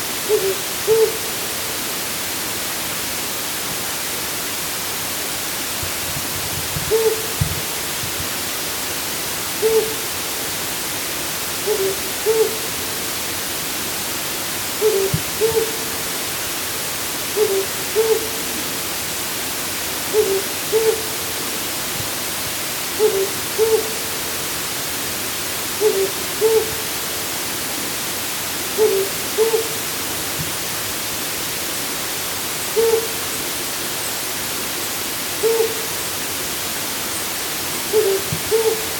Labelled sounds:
Flammulated Owl (Psiloscops flammeolus)
- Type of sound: song